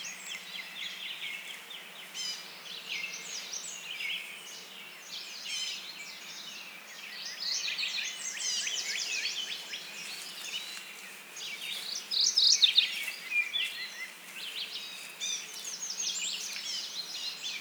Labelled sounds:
Mourning Warbler (Geothlypis philadelphia)